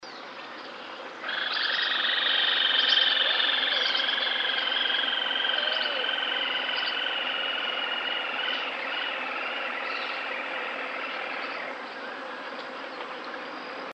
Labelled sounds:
Rufous-sided Crake (Laterallus melanophaius)
- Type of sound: song
- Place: Serra do Ouro, Estação Ecológica de Murici, Murici, Alagoas, Brazil
- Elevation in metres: 220
- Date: 2002-10-08 5:30